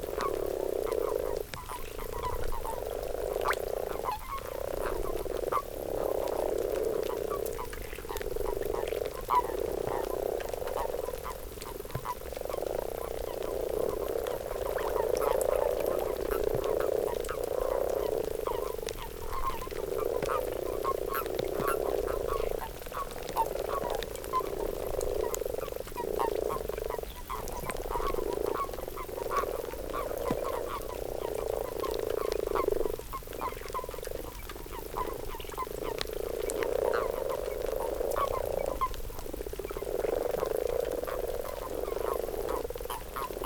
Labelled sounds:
Common Frog (Rana temporaria)
- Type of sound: advertisement call